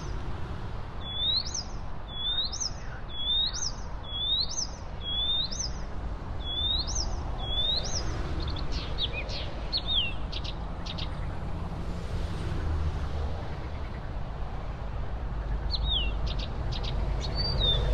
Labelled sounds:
Blyth's Reed Warbler (Acrocephalus dumetorum)
- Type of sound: song